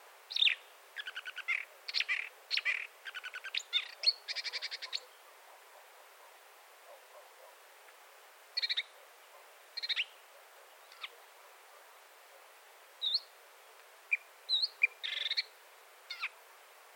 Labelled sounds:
Marsh Warbler (Acrocephalus palustris)
- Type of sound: song